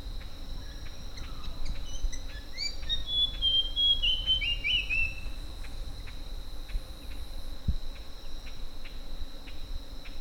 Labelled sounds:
Streak-breasted Fantail (Rhipidura dedemi)
- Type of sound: song
- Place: Waensela, Gunung Binaiya, Seram, Maluku, Indonesia
- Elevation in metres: 1800
- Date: 2013-02-10 10:00